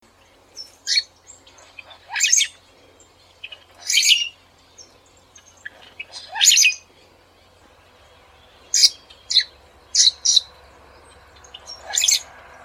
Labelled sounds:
Screaming Cowbird (Molothrus rufoaxillaris)
- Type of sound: call
- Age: adult
- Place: Laurentino, Santa Catarina, Brazil
- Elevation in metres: 340
- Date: 2020-04-18 08:30